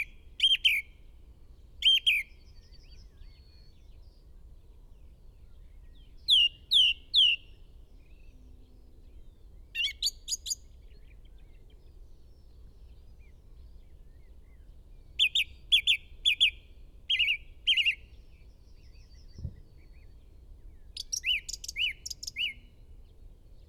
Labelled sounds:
Song Thrush (Turdus philomelos)
- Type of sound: song
- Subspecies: clarkei
- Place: Ryedale District (near West Heslerton), North Yorkshire, England, United Kingdom
- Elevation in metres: 170
- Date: 2018-03-28 06:48